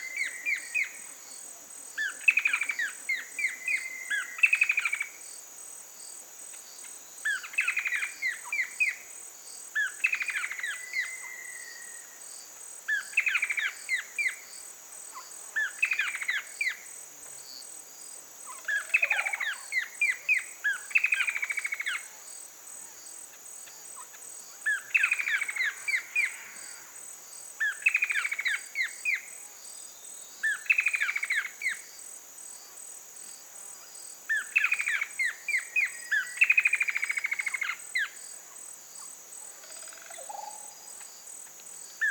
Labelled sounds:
Blackish Antbird (Cercomacroides nigrescens)